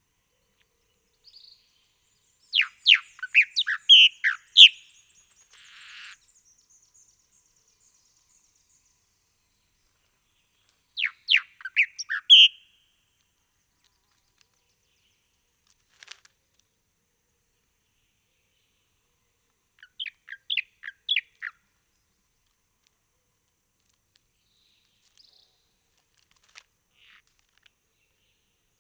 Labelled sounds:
Bahama Mockingbird (Mimus gundlachii)
- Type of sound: song